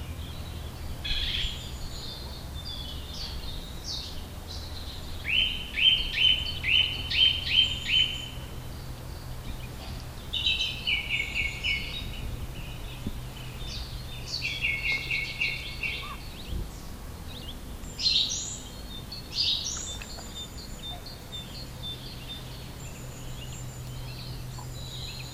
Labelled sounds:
Song Thrush (Turdus philomelos)
- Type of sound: song